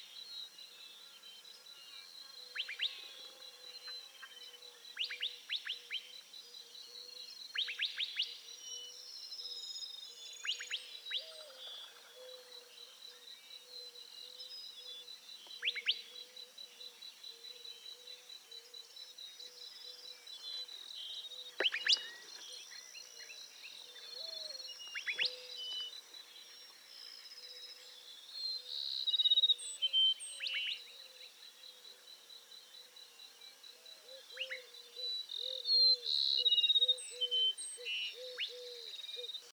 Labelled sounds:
Curve-billed Thrasher (Toxostoma curvirostre)
- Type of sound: call